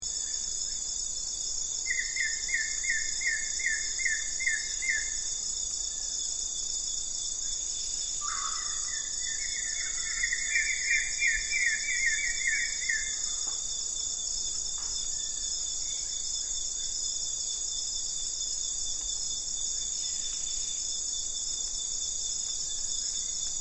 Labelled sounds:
Goeldi's Antbird (Myrmeciza goeldii)
- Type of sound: song
- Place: Manu Learning Center, Madre de Dios, Peru
- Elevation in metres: 500
- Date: 2011-06-05 17:13
- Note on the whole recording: same session as XC122562. A pair of individuals plus another, duetting(?)